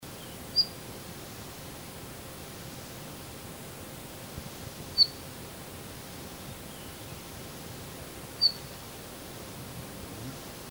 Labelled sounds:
Northern Wheatear (Oenanthe oenanthe)
- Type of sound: call, call of fledged juvenile
- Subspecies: oenanthe
- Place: Hetta, Finland
- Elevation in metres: 300
- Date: 1982-07-10